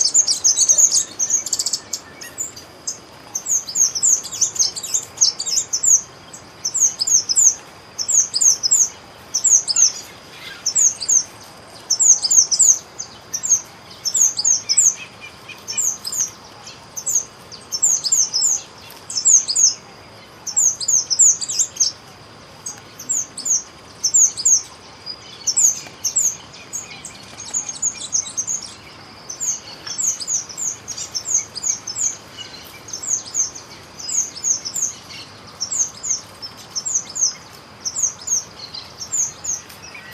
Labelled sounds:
Chestnut-vented Conebill (Conirostrum speciosum)
- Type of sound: song